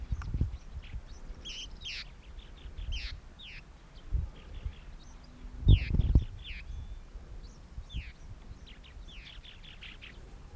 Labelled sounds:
South African Cliff Swallow (Petrochelidon spilodera)
- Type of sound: call
- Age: adult
- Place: Kromsprui, Dewetsdorp area, Free State, South Africa
- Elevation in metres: 1400
- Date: 2023-04-08 08:00